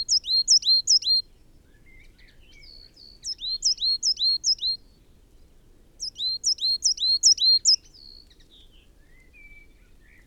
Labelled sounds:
Coal Tit (Periparus ater)